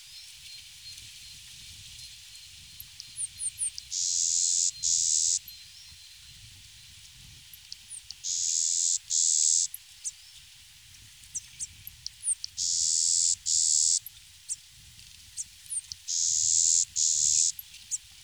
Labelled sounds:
Yellow-browed Sparrow (Ammodramus aurifrons)
- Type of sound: song